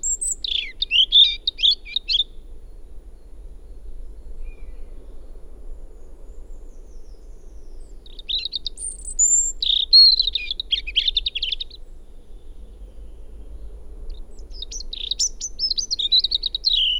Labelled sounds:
European Robin (Erithacus rubecula)
- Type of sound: song